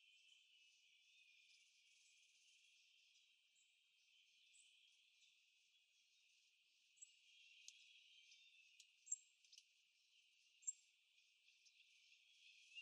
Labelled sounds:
Violet-crowned Hummingbird (Leucolia violiceps)
- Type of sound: song